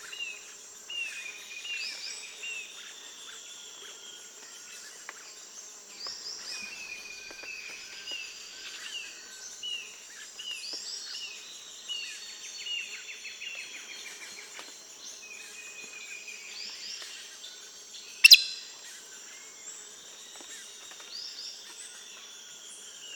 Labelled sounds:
Black-necked Aracari (Pteroglossus aracari)
- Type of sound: call